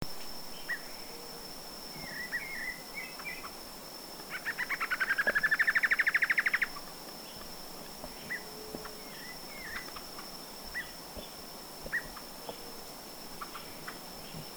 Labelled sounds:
Pectoral Antwren (Herpsilochmus pectoralis)
- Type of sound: call, song
- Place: Inhambupe, Bahia, Brazil
- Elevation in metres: 200
- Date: 2014-03-22 06:00
- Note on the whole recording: FCF0798 - Fonoteca Casa da Floresta